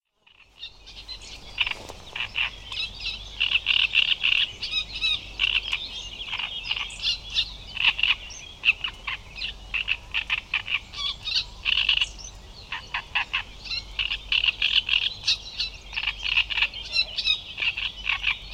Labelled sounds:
Great Reed Warbler (Acrocephalus arundinaceus)
- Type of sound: song
- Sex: male
- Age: adult
- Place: Puegnago sul Garda (near Puegnago del Garda), Provincia di Brescia, Lombardia, Italy
- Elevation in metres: 280
- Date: 2021-05-30 10:14